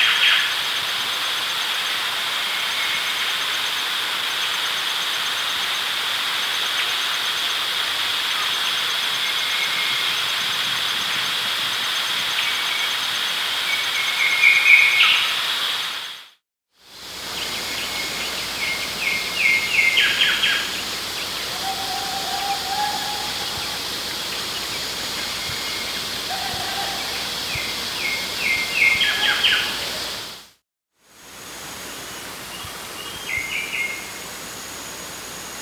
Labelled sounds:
Rusty Whistler (Pachycephala hyperythra)
- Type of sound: song